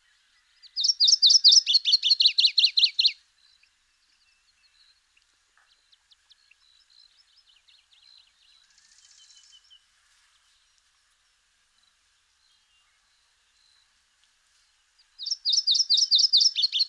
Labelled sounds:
Black-polled Yellowthroat (Geothlypis speciosa)
- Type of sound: song